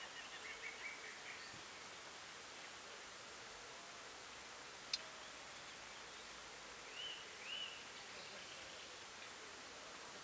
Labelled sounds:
Marsh Warbler (Acrocephalus palustris)